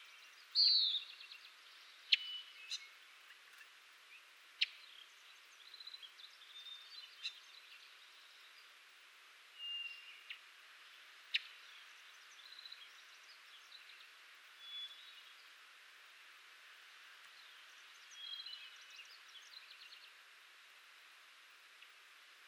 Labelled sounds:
Hepatic Tanager (Piranga hepatica)
- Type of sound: call